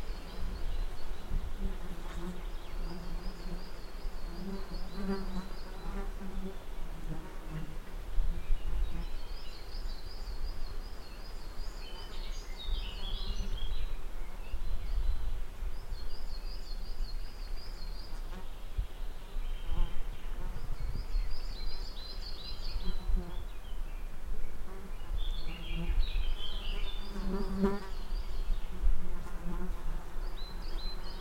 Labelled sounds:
Hazel Grouse (Tetrastes bonasia)
- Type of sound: call